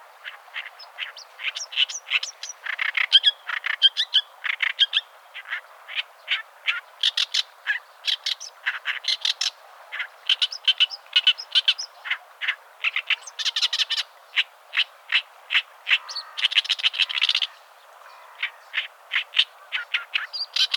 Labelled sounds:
Oriental Reed Warbler (Acrocephalus orientalis)
- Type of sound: song
- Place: Osaka, Osaka, Japan
- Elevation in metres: 0
- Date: 2019-05-19 06:40